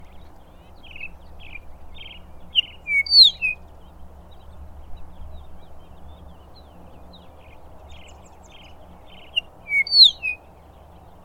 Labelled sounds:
Eastern Meadowlark (Sturnella magna)
- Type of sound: song
- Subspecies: auropectoralis
- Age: adult
- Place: Parque las maravillas, Topilejo, Mexico
- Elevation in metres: 2900
- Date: 2022-04-19 07:30